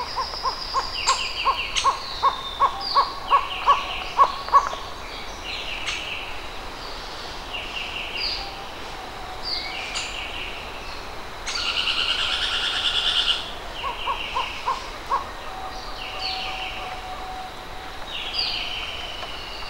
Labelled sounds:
Slaty-tailed Trogon (Trogon massena)
- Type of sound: song